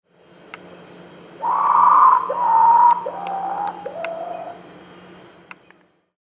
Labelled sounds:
Common Potoo (Nyctibius griseus)
- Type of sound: canto
- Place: Comunidade Menino Jesus, Acara-PA, Pará, Brazil
- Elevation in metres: 30
- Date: 2017-05-19 18:20
- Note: habitat:Amazônia - Centro Belém; recorder:Sony PCM-M10; microphone:Não; volume setting:7.; weather:Ensolarado